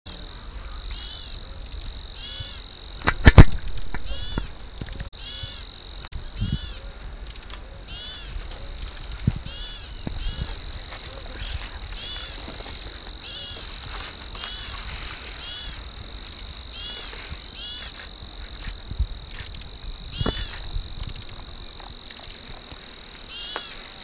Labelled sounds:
Masked Gnatcatcher (Polioptila dumicola)
- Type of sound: song
- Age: adult
- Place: Santa Terezinha de Itaipu, Santa Terezinha de Itaipu, Paraná, Brazil
- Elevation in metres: 280
- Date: 2020-08-01 17:15